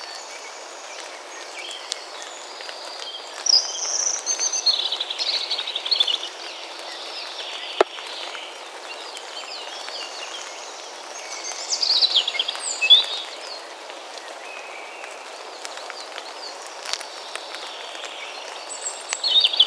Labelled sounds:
European Robin (Erithacus rubecula)
- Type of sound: song